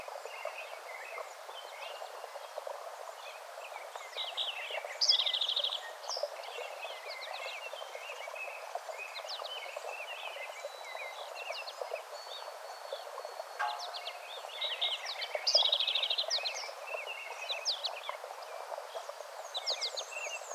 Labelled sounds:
Lincoln's Sparrow (Melospiza lincolnii)
- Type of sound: song
- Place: Victoria, Subd. A (near Ingonish Beach), Victoria County, Nova Scotia, Canada
- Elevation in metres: 260
- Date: 2014-05-17 09:00
- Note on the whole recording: Lincoln's Sparrow singing spontaneously in boggy habitat